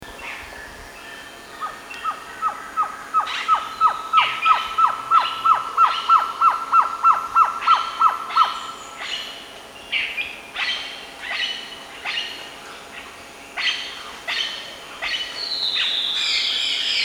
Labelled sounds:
Green-backed Trogon (Trogon viridis)
- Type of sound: song
- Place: Amajari, State of Roraima, Brazil
- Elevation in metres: 130
- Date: 2019-02-10 07:00